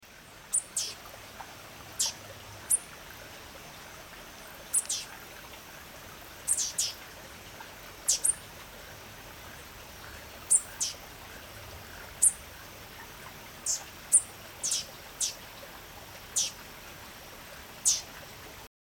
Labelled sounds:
Silver-throated Tanager (Tangara icterocephala)
- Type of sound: call
- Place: La Mesa, Cocle Province, Panama
- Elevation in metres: 800
- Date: 2012-10-22
- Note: bird feeding on Miconia Plants